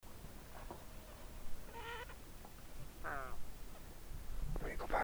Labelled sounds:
Andean Flamingo (Phoenicoparrus andinus)
- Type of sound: call
- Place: A 4 km al SW de Abra Pampa, Jujuy, Argentina
- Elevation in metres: 3500
- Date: 2012-02-13 13:00